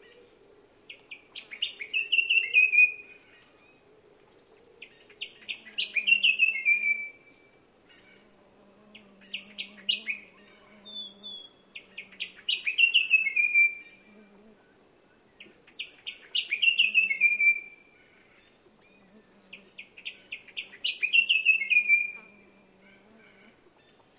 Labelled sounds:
Puvel's Illadopsis (Illadopsis puveli)
- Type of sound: song